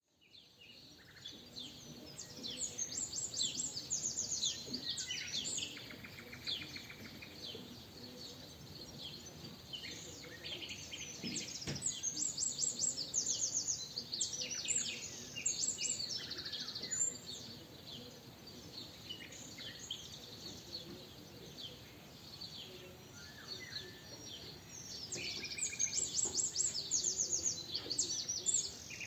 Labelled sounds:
Eurasian Wren (Troglodytes troglodytes)
- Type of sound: song
- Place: Cuenca Alta del Manzanares (near Soto del Real), Madrid, Comunidad de Madrid, Spain
- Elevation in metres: 950
- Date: 2020-05-08 8:45